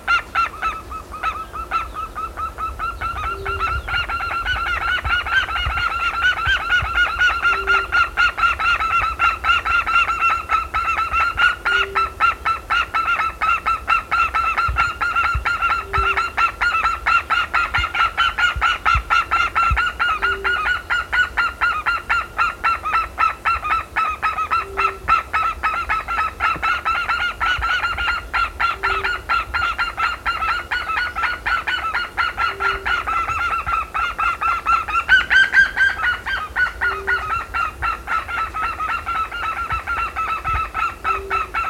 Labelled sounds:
Bearded Guan (Penelope barbata)
- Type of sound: call